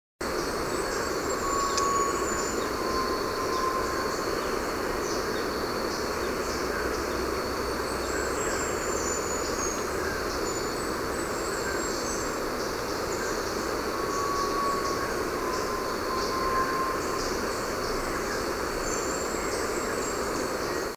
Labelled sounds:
Black Tinamou (Tinamus osgoodi)
- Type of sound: song
- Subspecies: hershkovitzi
- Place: Napo: km 11.6 Narupa-Loreto road, Ecuador
- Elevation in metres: 1350
- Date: 1994-01-08